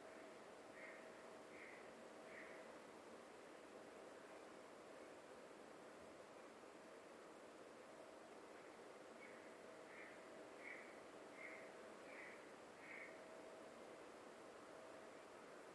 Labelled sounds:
Mallard (Anas platyrhynchos)
- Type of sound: call
- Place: Bobingen / Schwettinger -in Bayern, Germany
- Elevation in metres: 516
- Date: 2020-06-03 04:30